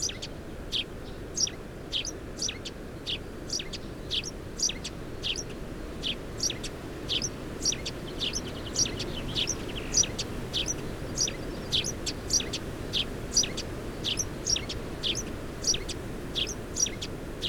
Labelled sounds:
Eurasian Tree Sparrow (Passer montanus)
- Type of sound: song